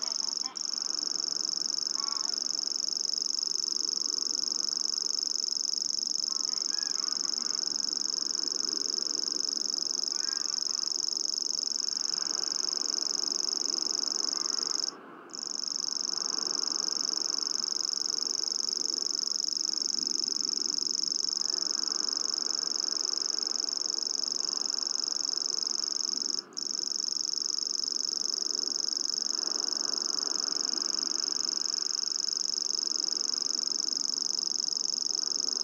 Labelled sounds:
Common Grasshopper Warbler (Locustella naevia)
- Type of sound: song